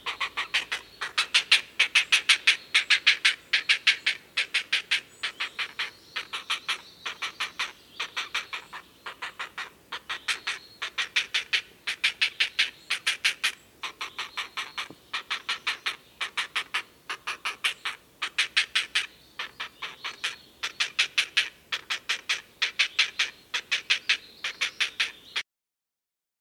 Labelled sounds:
Grey Heron (Ardea cinerea)
- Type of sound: begging call